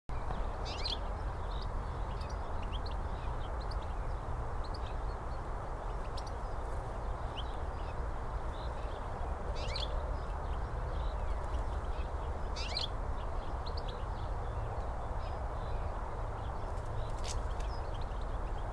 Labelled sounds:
European Goldfinch (Carduelis carduelis)
- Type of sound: call
- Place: Dahme-Spreewald (near Heidesee), Brandenburg, Germany
- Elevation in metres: 30
- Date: 2014-05-04 16:05